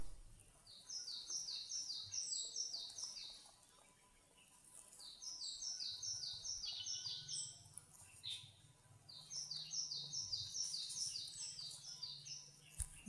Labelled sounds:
Japanese Tit (Parus minor)
- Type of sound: song
- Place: Bao Shan Shi, Yun Nan Sheng, China
- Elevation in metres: 1600
- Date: 2023-01-28 09:27